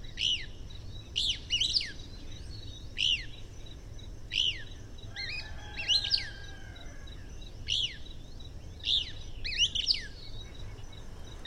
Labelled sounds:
Couch's Kingbird (Tyrannus couchii)
- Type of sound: song